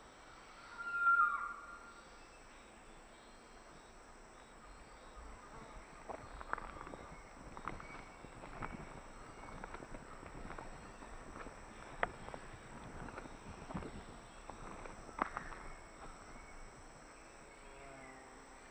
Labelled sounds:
Pavonine Quetzal (Pharomachrus pavoninus)
- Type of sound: song